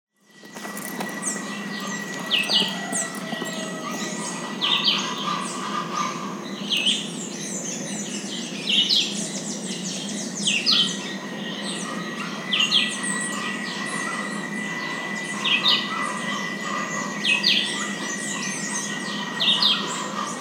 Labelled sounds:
Chivi Vireo (Vireo chivi)
- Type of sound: song
- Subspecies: solimoensis
- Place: Manaus, Manaus, Amazonas, Brazil
- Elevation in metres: 50
- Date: 2017-06-26 05:30
- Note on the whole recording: Natural songs from unseen individual at dawn in canopy of trees at edge of suburb neighborhood